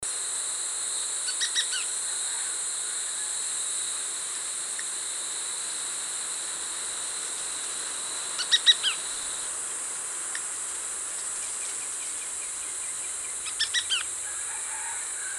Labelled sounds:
White-whiskered Spinetail (Synallaxis candei)
- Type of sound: song
- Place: La Reserva, Hueso de Vaca, Santa Catalina, Bolívar, Colombia
- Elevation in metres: 20
- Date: 2019-06-04 14:20